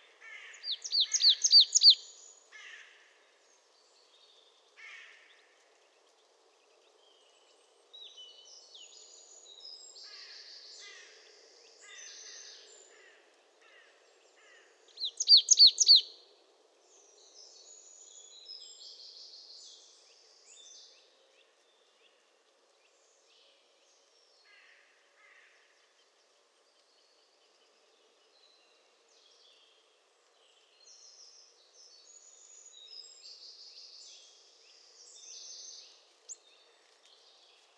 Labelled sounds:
Marsh Tit (Poecile palustris)